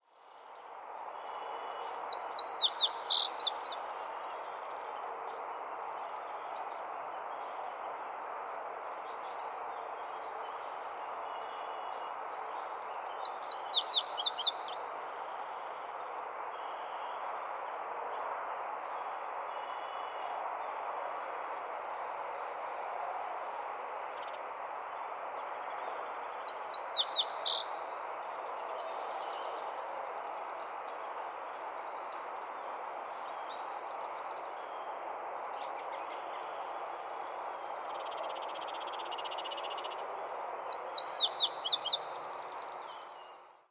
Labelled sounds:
Indigo Bunting (Passerina cyanea)
- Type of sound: song
- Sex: male
- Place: Detroit Airport, Wayne County, Michigan, United States
- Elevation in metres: 190
- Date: 2023-05-20 09:00